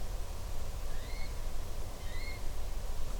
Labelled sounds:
Little Grebe (Tachybaptus ruficollis)
- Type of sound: nocturnal flight call
- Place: Arrondissement de Poitiers (near Liniers), Vienne, Nouvelle-Aquitaine, France
- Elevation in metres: 130
- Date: 2023-03-28 01:00